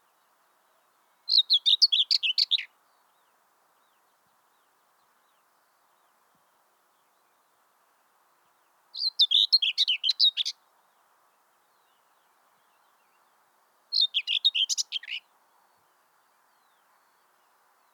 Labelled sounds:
Common Whitethroat (Curruca communis)
- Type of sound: song